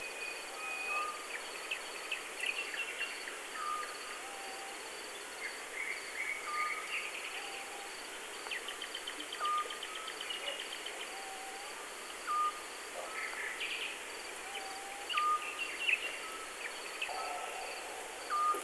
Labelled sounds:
Eurasian Scops Owl (Otus scops)
- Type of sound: duet, song
- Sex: female, male
- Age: adult
- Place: Hotel El Horcajo (near Montecorto), Málaga, Andalusia, Spain
- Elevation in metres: 440
- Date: 2023-04-19 04:00
- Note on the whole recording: Same recording set as XC844937 all night starting at 8 in the evening and running all night. Droprig left in a corktree